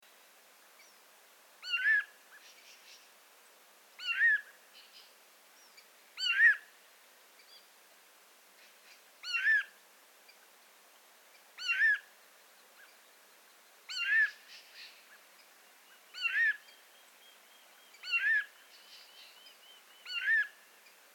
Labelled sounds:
Rufous-bellied Thrush (Turdus rufiventris)
- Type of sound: call
- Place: Parna Caparaó, Alto Caparaó, Minas Gerais, Brazil
- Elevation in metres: 1870
- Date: 2013-08-01 19:00
- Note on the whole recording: In shrub vegetation in nightfall. There were several individuals emitting the same vocalization close. Next to Macieira Accomodations